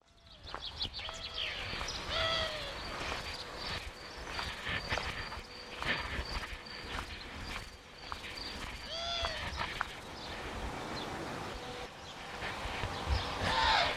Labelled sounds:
Eurasian Collared Dove (Streptopelia decaocto)
- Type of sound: flight call, song
- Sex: female, male
- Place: Hägendorf, Olten, Solothurn, Switzerland
- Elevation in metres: 500
- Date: 2015-05-24 07:39